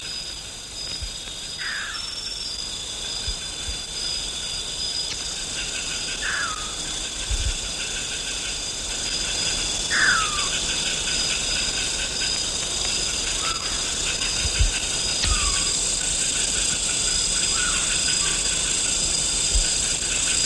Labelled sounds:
Moluccan Owlet-nightjar (Aegotheles crinifrons)
- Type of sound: song
- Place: Halmahera, Indonesia
- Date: 1987-07-25
- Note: Previously published on AVoCet as AV4788. Certainty: slightly less than 100%. ID determined by: [Ed.: assumed to be same bird/s as following cuts 1.2 and 2, which are very like XC 23092]. GPS: rough estimate from Google Earth. recorded between 21-31 Jul 1987